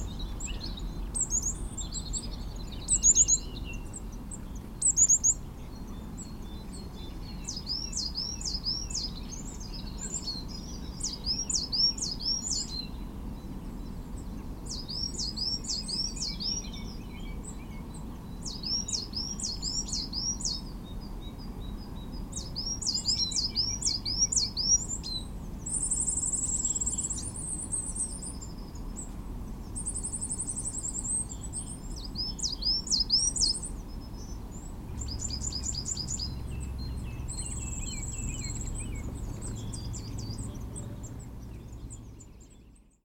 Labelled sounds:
Coal Tit (Periparus ater)